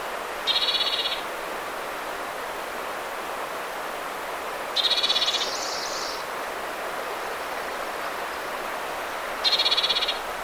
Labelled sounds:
Chinese White-browed Rosefinch (Carpodacus dubius)
- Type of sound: call
- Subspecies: femininus
- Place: Bei Zha Forest Reserve, Qinghai, China
- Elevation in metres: 4000
- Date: 2014-07-08 13:30